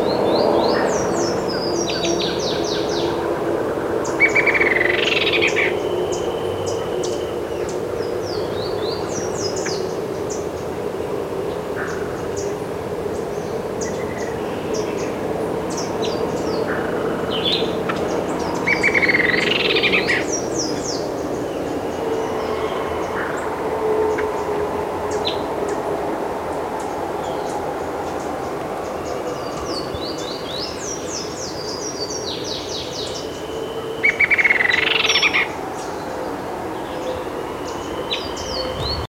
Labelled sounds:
Rusty-winged Antwren (Herpsilochmus frater)
- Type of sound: song